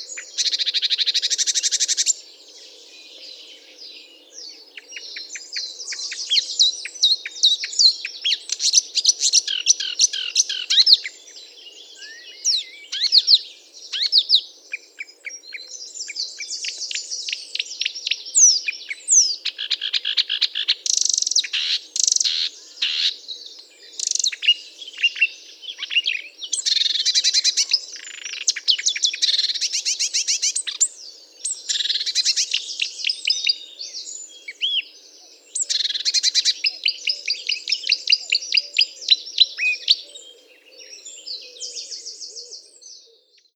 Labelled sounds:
Marsh Warbler (Acrocephalus palustris)
- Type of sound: song